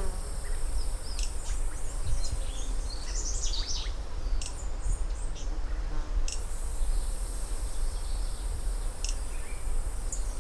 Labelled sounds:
Red-faced Crimsonwing (Cryptospiza reichenovii)
- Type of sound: song